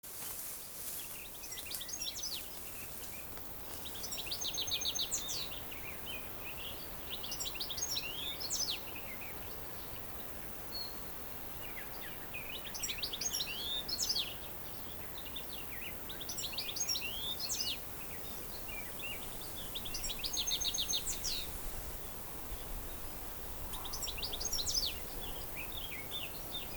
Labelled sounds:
European Goldfinch (Carduelis carduelis)
- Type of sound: song
- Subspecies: volgensis
- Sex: male
- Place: Staroye Kotyakovo, Batyrevskiy rayon, Chuvashia Republic, Russian Federation
- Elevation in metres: 110
- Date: 2014-06-24 13:00